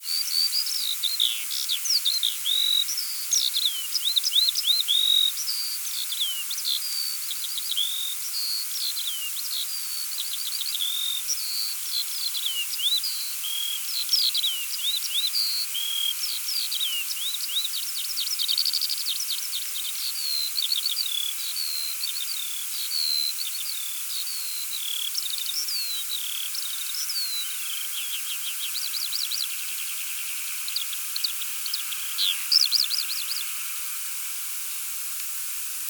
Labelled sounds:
Eurasian Skylark (Alauda arvensis)
- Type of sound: song
- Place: Corno de Bico, Paredes de Coura, Viana do Castelo, Portugal
- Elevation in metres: 850
- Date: 2022-06-12 10:03